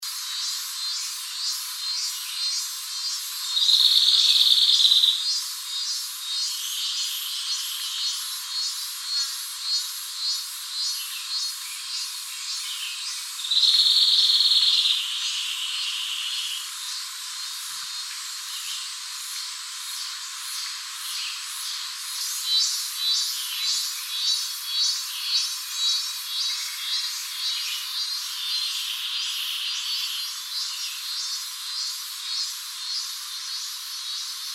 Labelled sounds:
Scalloped Antbird (Myrmoderus ruficauda)
- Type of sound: song
- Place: Estação Ecológica de Murici, Alagoas, Brazil
- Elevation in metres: 110
- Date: 2012-11-20 09:00